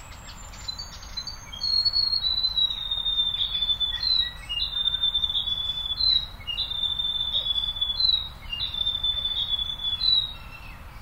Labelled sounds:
Grey Gerygone (Gerygone igata)